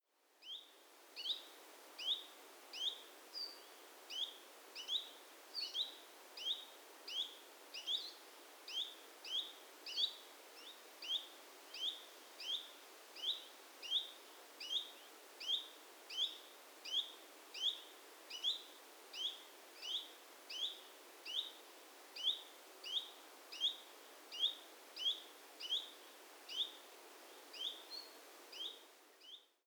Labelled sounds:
Common Chiffchaff (Phylloscopus collybita)
- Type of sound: alarm call, call
- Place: Gmina Ustrzyki Dolne (near Brzegi Dolne), bieszczadzki, Województwo podkarpackie, Poland
- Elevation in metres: 440
- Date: 2020-07-22 14:00